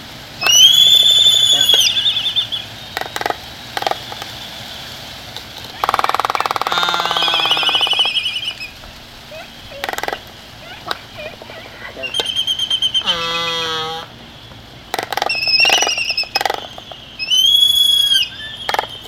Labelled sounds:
Laysan Albatross (Phoebastria immutabilis)